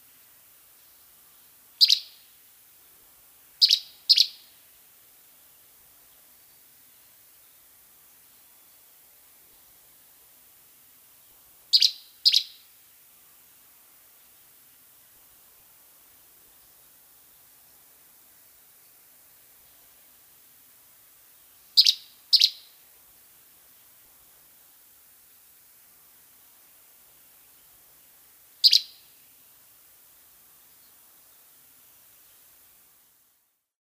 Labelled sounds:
American Grey Flycatcher (Empidonax wrightii)
- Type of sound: song